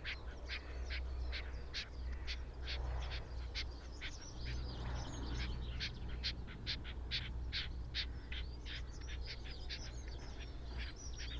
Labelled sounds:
Red-legged Partridge (Alectoris rufa)
- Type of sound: call